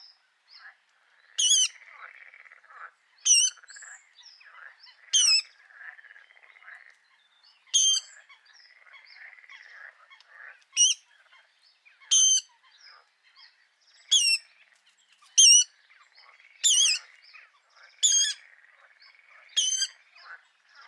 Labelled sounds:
Water Rail (Rallus aquaticus)
- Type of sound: alarm call
- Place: Hensies, Hainaut, Wallonie, Belgium
- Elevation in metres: 20
- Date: 2019-05-29 10:00